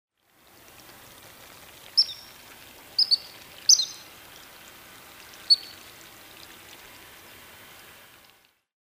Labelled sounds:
Spotted Sandpiper (Actitis macularius)
- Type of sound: flight call
- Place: Falcon State Park, Starr Co., TX, United States
- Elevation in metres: 100
- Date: 2017-12-19 10:29